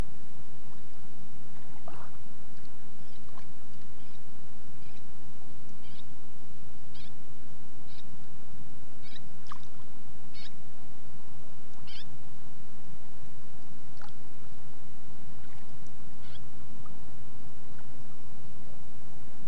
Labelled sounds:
Common Snipe (Gallinago gallinago)
- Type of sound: nocturnal flight call
- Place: Ballyvoge, Cork, County Cork, Ireland
- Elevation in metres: 50
- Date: 2021-10-28 02:00